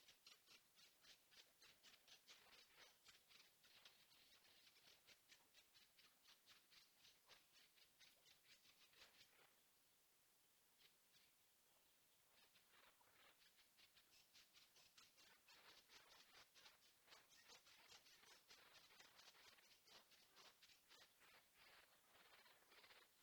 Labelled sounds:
Eurasian Reed Warbler (Acrocephalus scirpaceus)
- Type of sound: song